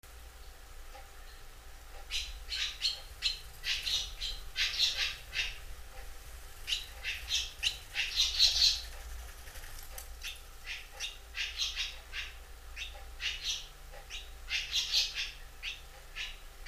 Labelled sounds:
Barn Swallow (Hirundo rustica)
- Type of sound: call, flight call, song
- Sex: female, male
- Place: chiclana, cádiz, andalucía, Spain
- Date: 2017-03-20